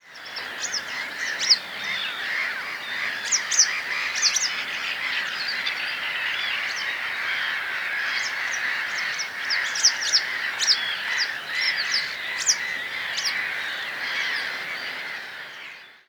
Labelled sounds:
Western Yellow Wagtail (Motacilla flava)
- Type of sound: call, flight call
- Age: adult
- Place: Rheindelta: Neuer Rhein Mündung, Lagune, Hard, Vorarlberg, Austria
- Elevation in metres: 400
- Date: 2021-05-12 13:15
- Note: flocks of Yellow Wagtails, on migration stop, all males I have seen are subsp. thunbergi